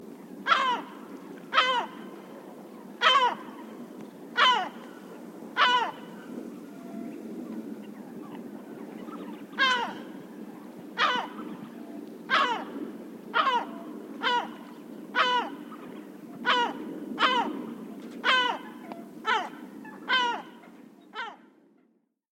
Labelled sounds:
Yellow-legged Gull (Larus michahellis)
- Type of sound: flight call
- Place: Chevroux, Broye-Vully, Vaud, Switzerland
- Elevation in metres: 440
- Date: 2017-02-26 13:00